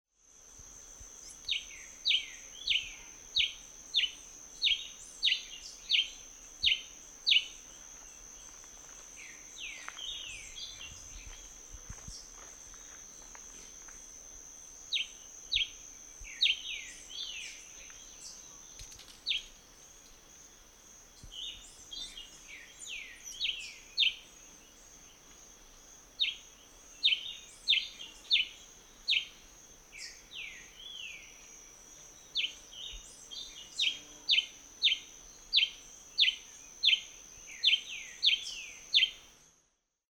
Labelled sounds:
White-lined Tanager (Tachyphonus rufus)
- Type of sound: song
- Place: Campano vicinity, Sierra Nevada de Santa Marta, Colombia
- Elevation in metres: 1300
- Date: 2015-07-02 17:45
- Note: Singing from a roadside tree in scrubby secondary growth. Some filter applied to mitigate insect noise